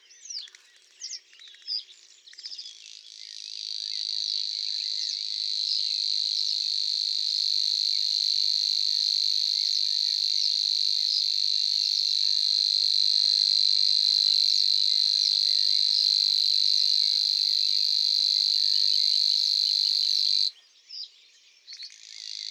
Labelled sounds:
Savi's Warbler (Locustella luscinioides)
- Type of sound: song
- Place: Gif-sur-Yvette, Essonne, Île-de-France, France
- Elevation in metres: 70
- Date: 2020-06-20 05:00